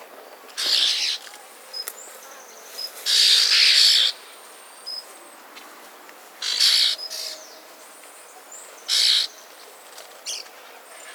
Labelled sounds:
Palmchat (Dulus dominicus)
- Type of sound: alarm call
- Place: Los Limones, Dominican Republic
- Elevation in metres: 280
- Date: 2014-09-29 10:30